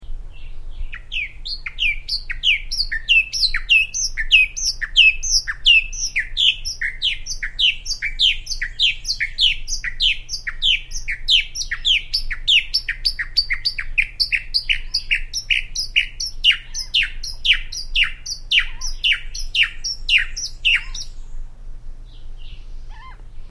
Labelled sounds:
Bahama Mockingbird (Mimus gundlachii)
- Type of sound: song
- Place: Andros, Bahamas
- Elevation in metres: 10
- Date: 2010-04-25 06:45